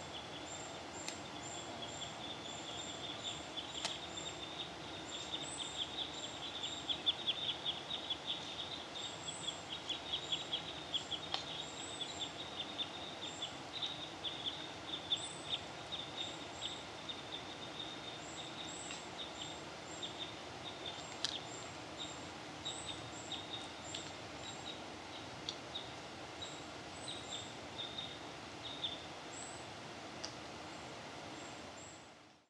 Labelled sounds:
Parrot Crossbill (Loxia pytyopsittacus)
- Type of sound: flight call